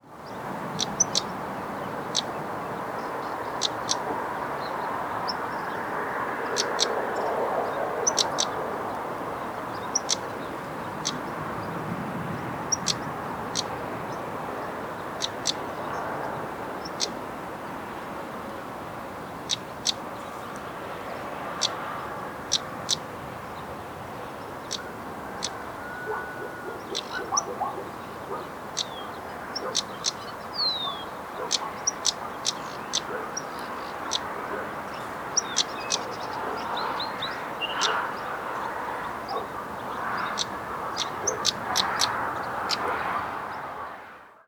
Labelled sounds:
European Stonechat (Saxicola rubicola)
- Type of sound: call
- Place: Salinas da Ribeira do Almargem, Tavira, Faro, Portugal
- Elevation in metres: 0
- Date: 2022-07-31 07:11